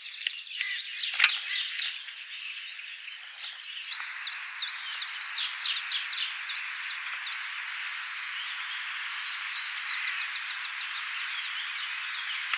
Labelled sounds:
Tree Pipit (Anthus trivialis)
- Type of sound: song